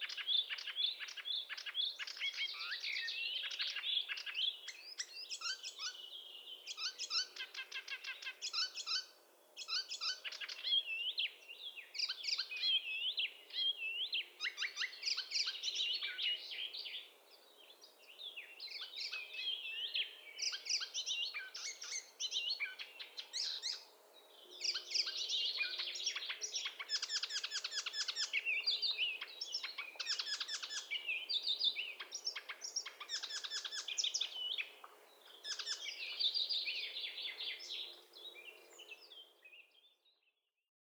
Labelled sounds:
Icterine Warbler (Hippolais icterina)
- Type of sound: song